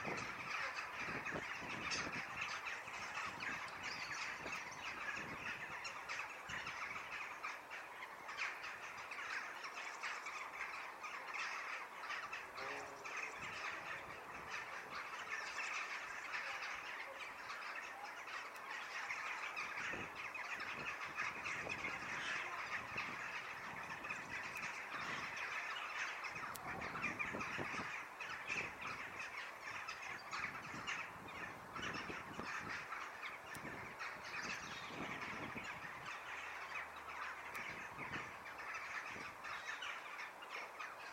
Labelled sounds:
Western Jackdaw (Coloeus monedula)